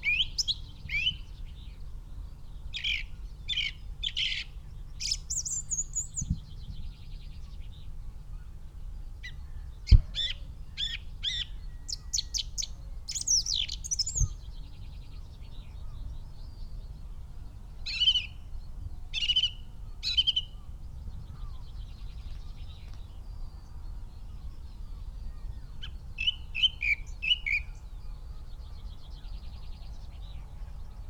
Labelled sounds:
Song Thrush (Turdus philomelos)
- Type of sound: song